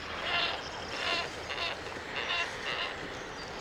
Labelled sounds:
Glossy Ibis (Plegadis falcinellus)
- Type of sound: flight call
- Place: Rogliano, Haute-Corse, Corse, France
- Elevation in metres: 0
- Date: 2023-04-29 09:00